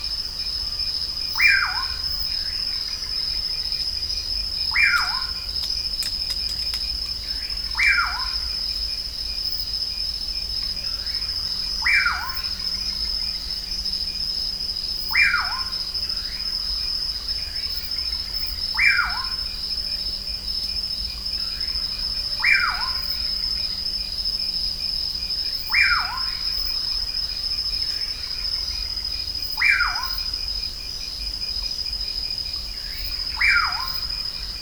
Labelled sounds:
Pauraque (Nyctidromus albicollis)
- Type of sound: song